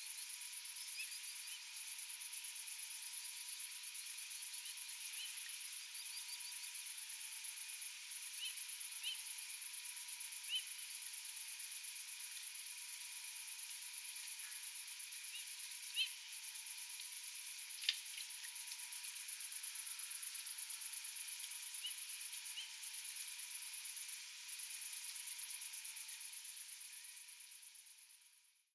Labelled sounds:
Common Sandpiper (Actitis hypoleucos)
- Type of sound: nocturnal flight call